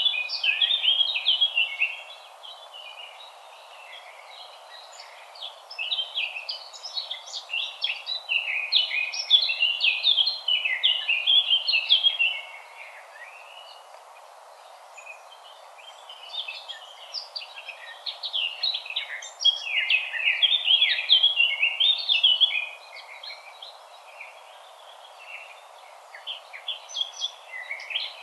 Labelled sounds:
Eurasian Blackcap (Sylvia atricapilla)
- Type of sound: song